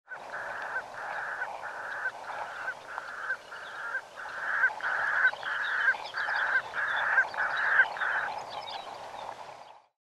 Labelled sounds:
Pectoral Sandpiper (Calidris melanotos)
- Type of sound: song
- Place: Barrow, North Slope, Alaska, United States
- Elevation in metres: 0
- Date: 2016-06-11 12:00